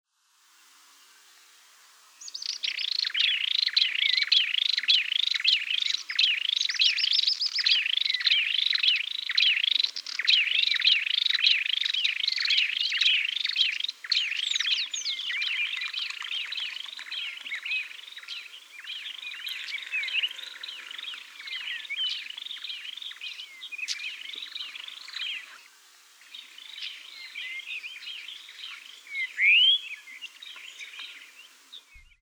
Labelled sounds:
Hunter's Cisticola (Cisticola hunteri)
- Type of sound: duet, song
- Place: Ngorongoro Conservation Area (crater rim), Arusha, Tanzania
- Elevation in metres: 2200
- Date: 2011-11-14 07:13
- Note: Same couple from XC96691 vocalizing in plain sight to defend territory from a second couple which can be heard a little farther away. Habitat: grassland and open woodland